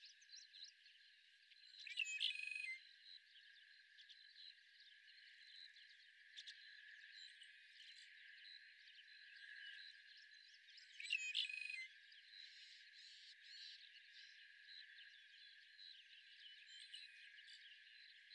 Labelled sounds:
Red-winged Blackbird (Agelaius phoeniceus)
- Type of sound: song
- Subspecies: sonoriensis
- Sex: male
- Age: adult
- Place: Privanzas Los Mochis Ahome, Sinaloa, Mexico
- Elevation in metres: 10
- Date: 2020-06-20 07:00